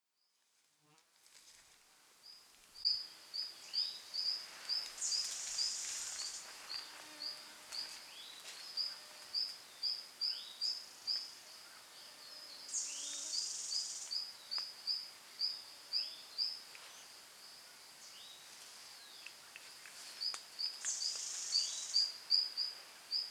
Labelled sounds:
Cinnamon Flycatcher (Pyrrhomyias cinnamomeus)
- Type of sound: song
- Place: Finca La Garantía, Vereda Brisas del Tonce, Chameza, Casanare, Colombia
- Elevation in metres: 1800
- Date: 2015-04-08 08:20